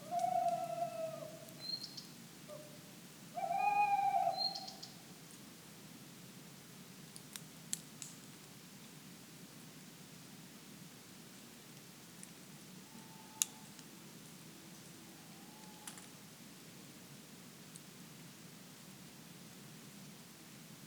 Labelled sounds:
Tawny Owl (Strix aluco)
- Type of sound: song